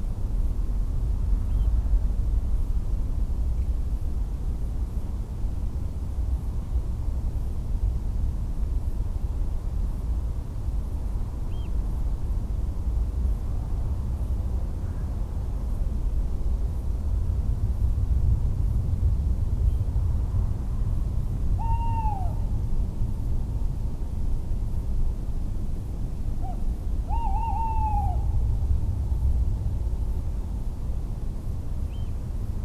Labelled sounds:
Eurasian Oystercatcher (Haematopus ostralegus)
- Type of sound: nocturnal flight call